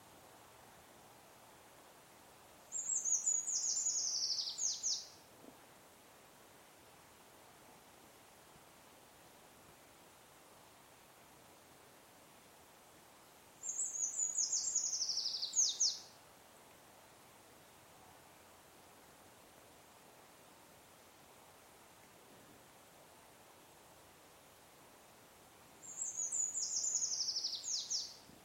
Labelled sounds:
Eurasian Treecreeper (Certhia familiaris)
- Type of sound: song